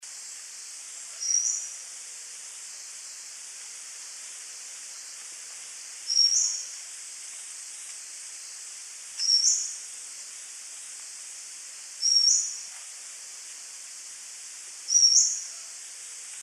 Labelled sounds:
Ochre-lored Flatbill (Tolmomyias flaviventris)
- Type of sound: call
- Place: Igarapé do Limão, Ilha do Curuá, Arquipélago do Bailique, Macapá, Amapá, Brazil
- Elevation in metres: 30
- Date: 1996-11-14 11:11
- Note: DCB 122-16a